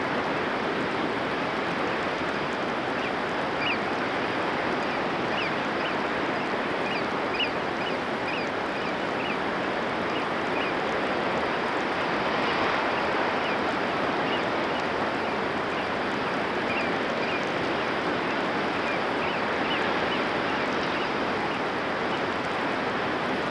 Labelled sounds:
Eurasian Oystercatcher (Haematopus ostralegus)